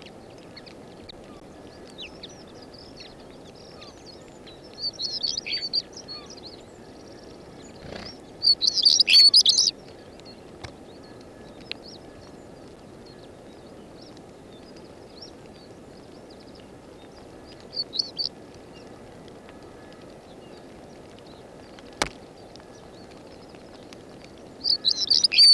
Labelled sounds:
European Stonechat (Saxicola rubicola)
- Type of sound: song